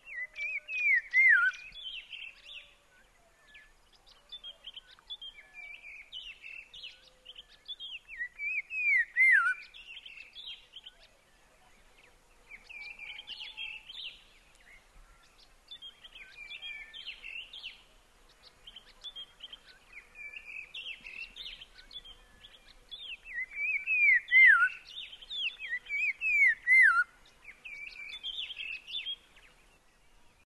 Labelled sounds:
Black-crowned Tchagra (Tchagra senegalus)
- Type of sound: song